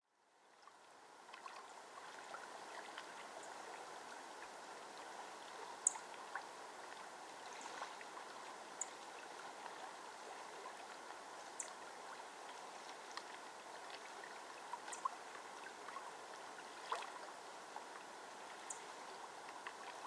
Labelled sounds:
Song Thrush (Turdus philomelos)
- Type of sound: call
- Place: Hällögern; Västerbotten, Sweden
- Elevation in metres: 0
- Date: 2022-09-26 06:00
- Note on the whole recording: Birds going to cover after sunrise on migration